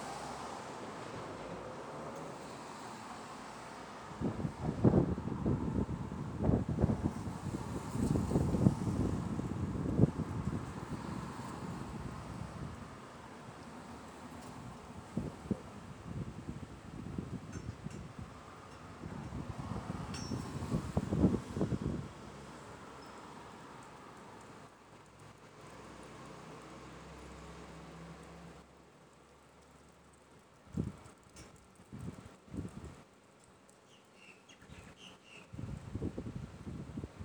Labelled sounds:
Common Myna (Acridotheres tristis)
- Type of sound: song